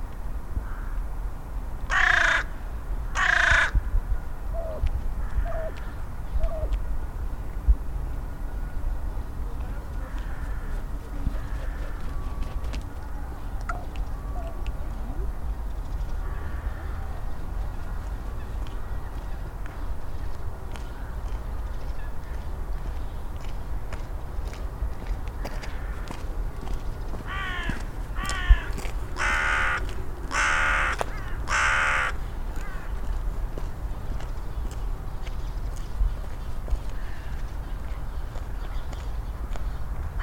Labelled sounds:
Carrion Crow (Corvus corone)
- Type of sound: call